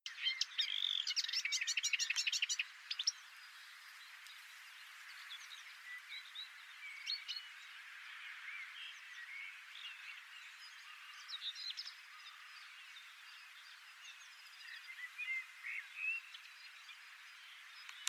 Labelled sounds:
Marsh Warbler (Acrocephalus palustris)
- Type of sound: song
- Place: Houten, Houten, Utrecht, Netherlands
- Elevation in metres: 0
- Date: 2017-05-20 12:00
- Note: Audio: Canon Powershot SX 60HS Edit: Audacity: MP4 to MP3, high-pass filter